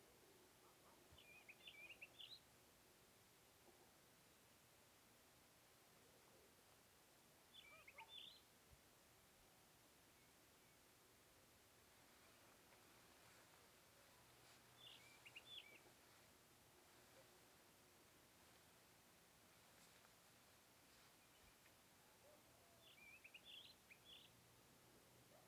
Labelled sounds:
White-crowned Wheatear (Oenanthe leucopyga)
- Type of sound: song
- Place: سكاكا, منطقة الجوف, Saudi Arabia
- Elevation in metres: 650
- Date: 2021-11-13 07:30